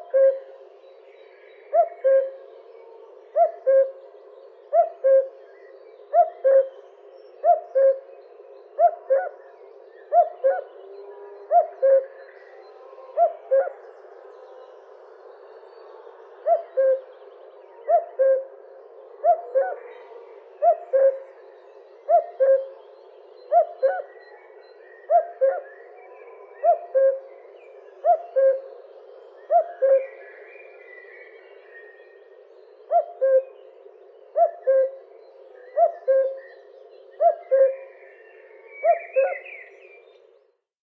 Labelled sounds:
Common Cuckoo (Cuculus canorus)